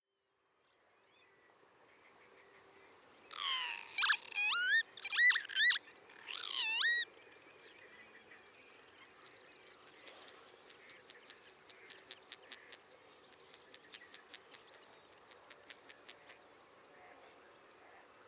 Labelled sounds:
Northern Lapwing (Vanellus vanellus)
- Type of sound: call, song
- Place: Arrondissement des Sables-d'Olonne (near Notre-Dame-de-Monts), Vendée, Pays de la Loire, Lim47, France
- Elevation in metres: 0
- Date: 2021-04-21 20:37